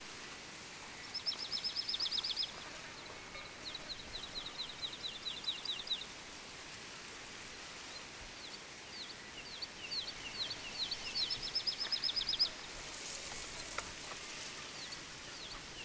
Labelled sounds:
Woodlark (Lullula arborea)
- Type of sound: song
- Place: Megaliti dell'Argimusco, Provincia di Messina, Sicilia, Italy
- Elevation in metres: 1200
- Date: 2019-07-17 16:11
- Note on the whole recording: SNR 31dB(ISO/ITU)